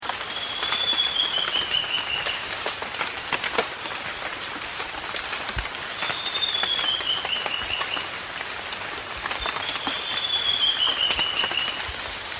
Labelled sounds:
Black-tailed Leaftosser (Sclerurus caudacutus)
- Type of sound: song
- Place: Tuichi-Hondo, 30 km se of Chalalan; Madidi NP, La Paz, Bolivia
- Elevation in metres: 350
- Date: 2001-03-05 7:48